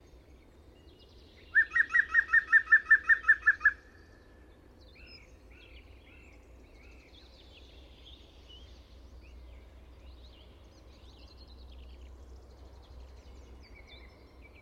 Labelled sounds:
European Green Woodpecker (Picus viridis)
- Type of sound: call
- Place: Vysoke Chvojno, Eastern Bohemia, Czech Republic
- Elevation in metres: 300
- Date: 2010-03-30 18:15
- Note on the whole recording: Near a breeding hole in a beech tree in an arboretum